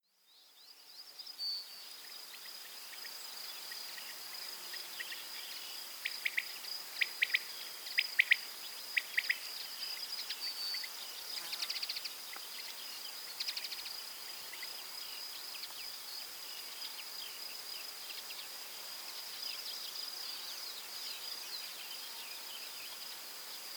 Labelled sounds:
Common Quail (Coturnix coturnix)
- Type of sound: call
- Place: Montecristo, AQ, Italy
- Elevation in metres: 1600
- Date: 2017-06-29 15:00
- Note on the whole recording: Several males in a pasture